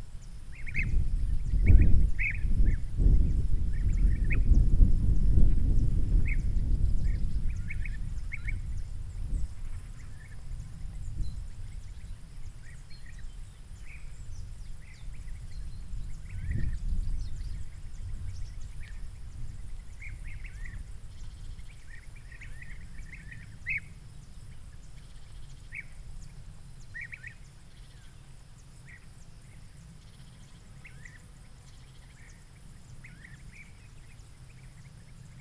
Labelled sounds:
European Bee-eater (Merops apiaster)